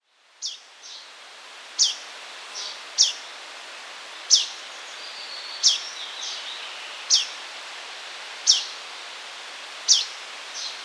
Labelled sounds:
Common Chaffinch (Fringilla coelebs)
- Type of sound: begging call
- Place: Fastholma, Vanhankaupunginlahti, Helsinki, Uusimaa, Finland
- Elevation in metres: 10
- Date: 2020-06-20 06:00
- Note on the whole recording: Sound of aspen leaves in the background